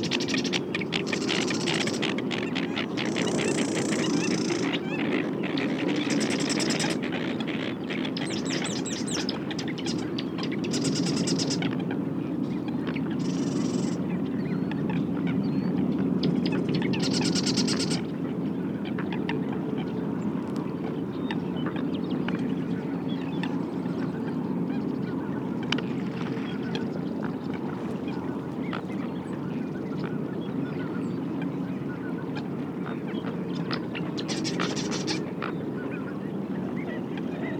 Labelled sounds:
Marsh Wren (Cistothorus palustris)
- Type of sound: song